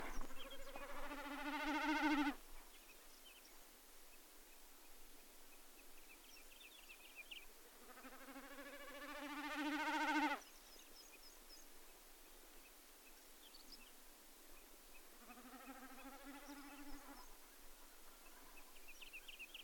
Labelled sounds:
Common Snipe (Gallinago gallinago)
- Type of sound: display flight, song
- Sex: male
- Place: Lawki Swamp, Biebrzanski NP, Gmina Trzcianne (near Stójka), moniecki, podlaskie, Poland
- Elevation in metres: 100
- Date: 2019-04-28 13:25